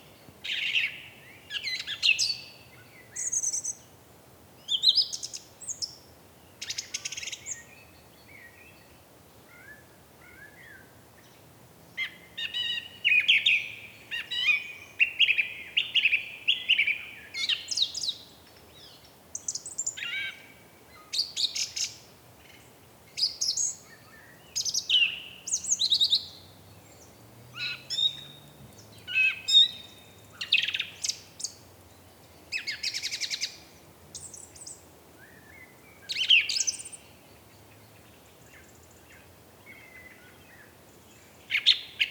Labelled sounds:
Song Thrush (Turdus philomelos)
- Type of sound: song